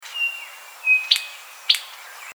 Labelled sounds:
Chinspot Batis (Batis molitor)
- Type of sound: call
- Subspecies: palliditergum
- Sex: male
- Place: Dzalanyama Forest Reserve, southern access road, Central Region, Malawi
- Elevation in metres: 1200
- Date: 2015-11-26 11:18